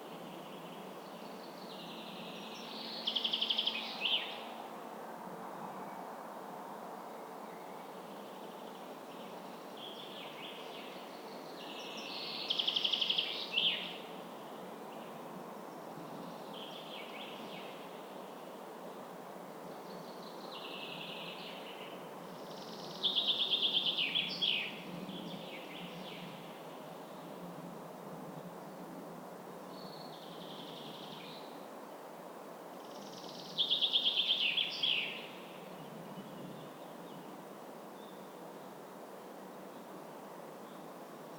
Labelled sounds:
Common Chaffinch (Fringilla coelebs)
- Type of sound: song